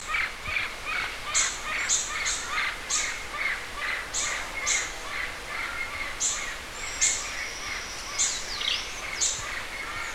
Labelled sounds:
Vinaceous-breasted Amazon (Amazona vinacea)
- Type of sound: call
- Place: Sao Francisco de Paula, Rio Grande do Sul, Brazil
- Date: 2005-08-05 08:15
- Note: ID certainty 90%. (Archiv. tape 380 side B track 21 seq. A)